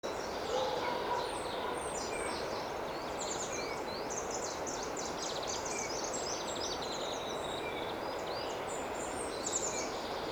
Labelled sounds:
Eurasian Bullfinch (Pyrrhula pyrrhula)
- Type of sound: call, song, call-song
- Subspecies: caspica
- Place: Sym, Astara, Azerbaijan
- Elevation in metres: 500
- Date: 2019-04-17 08:30